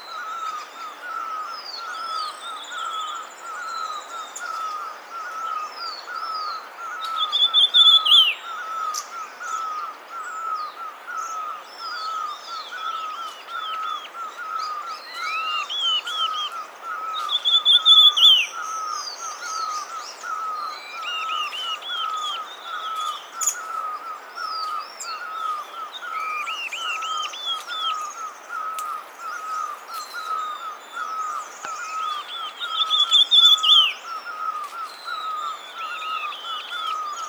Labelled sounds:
Rufous Sibia (Heterophasia capistrata)
- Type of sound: song